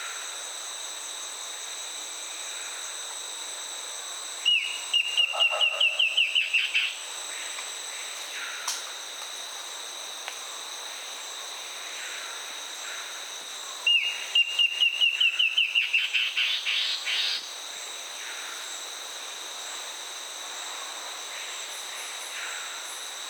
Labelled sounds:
Manicore Warbling Antbird (Hypocnemis rondoni)
- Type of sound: song